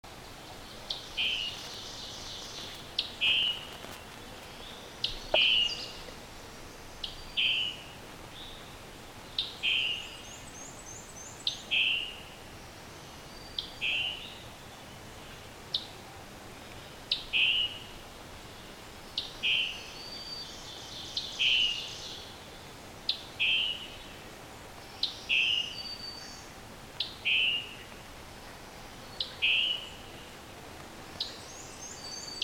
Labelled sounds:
Scarlet Tanager (Piranga olivacea)
- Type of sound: call
- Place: Bigelow Hollow State Park, Breakneck Pond area, Union, CT, United States
- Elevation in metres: 200
- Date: 2017-05-27 10:30
- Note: 30 m away in mid-canopy of hardwood-hemlock forest